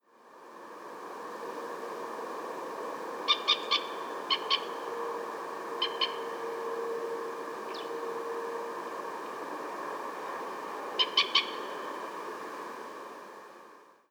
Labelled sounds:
Common Moorhen (Gallinula chloropus)
- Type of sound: nocturnal flight call
- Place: Bielefeld, North Rhine-Westphalia, Germany
- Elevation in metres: 110
- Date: 2020-10-14 05:00
- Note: NogMig (Olympus LS-3 & Dodotronic parabolic dish, HighPass 500 Hz 12db). Skylark Alauda arvensis calling at 0:07